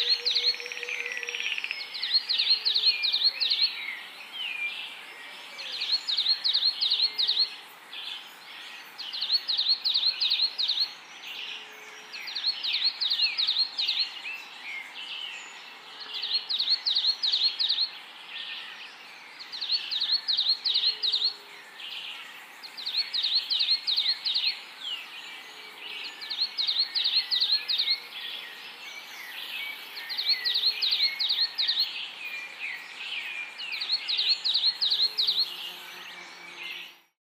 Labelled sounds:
Rufous-crowned Greenlet (Hylophilus poicilotis)
- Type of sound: song